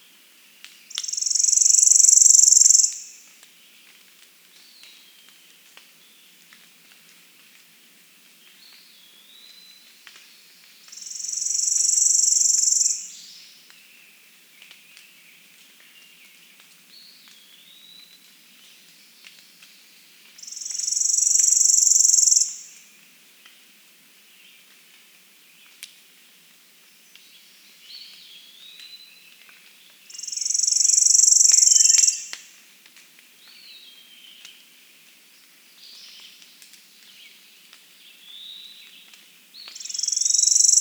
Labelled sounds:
Worm-eating Warbler (Helmitheros vermivorum)
- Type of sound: song